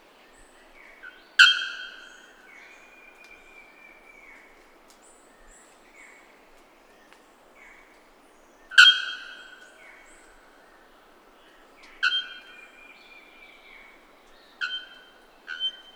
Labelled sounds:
Bare-throated Bellbird (Procnias nudicollis)
- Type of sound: canto